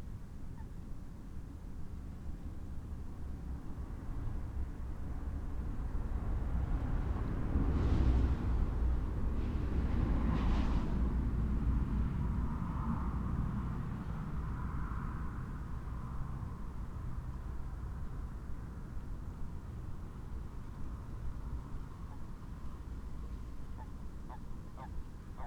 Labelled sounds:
Common Toad (Bufo bufo)
- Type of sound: advertisement call